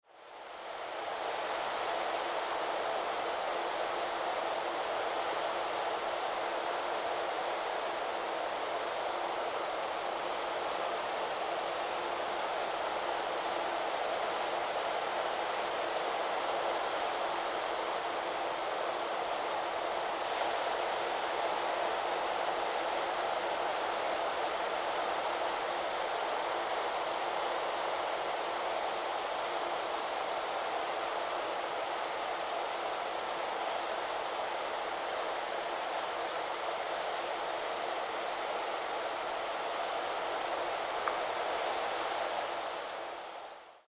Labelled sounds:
Dunnock (Prunella modularis)
- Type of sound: call
- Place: Lagoa de San Pedro ( Porto do Son), A Coruña, Galicia, Spain
- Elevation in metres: 10
- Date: 2022-10-12 10:00